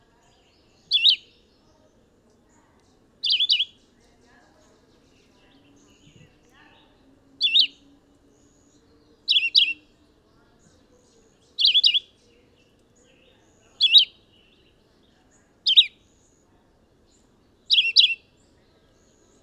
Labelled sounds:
Red-eyed Vireo (Vireo olivaceus)
- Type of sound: song
- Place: San Antonio, Bexar County, Texas, United States
- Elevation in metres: 320
- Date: 2024-04-27 07:30